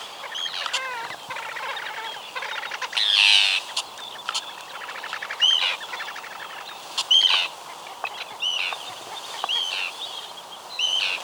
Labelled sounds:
Horned Grebe (Podiceps auritus)
- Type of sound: song
- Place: Northeastern Region, Iceland
- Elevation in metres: 40
- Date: 2018-07-27 06:00